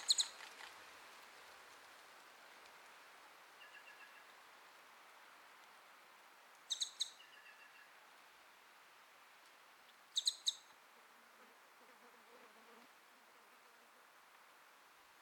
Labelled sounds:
Scimitar-billed Woodcreeper (Drymornis bridgesii)